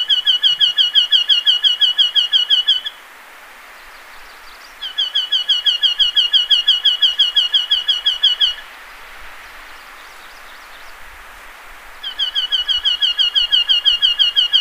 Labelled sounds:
Krüper's Nuthatch (Sitta krueperi)